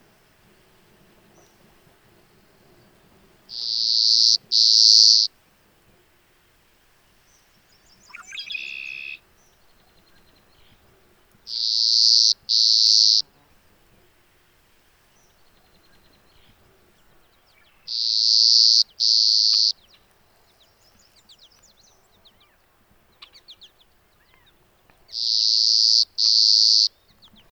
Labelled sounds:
Clay-colored Sparrow (Spizella pallida)
- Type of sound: song